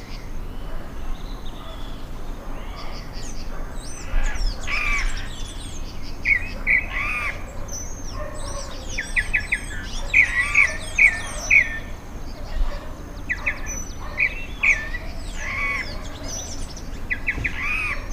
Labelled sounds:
Tropical Mockingbird (Mimus gilvus)
- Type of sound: song